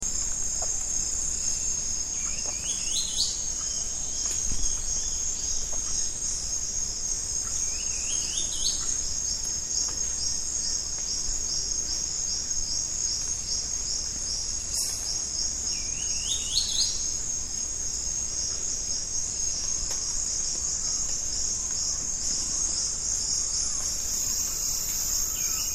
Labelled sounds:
Wedge-billed Woodcreeper (Glyphorynchus spirurus)
- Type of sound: song
- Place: Orellana, Ecuador
- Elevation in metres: 240
- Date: 2012-12-21 09:00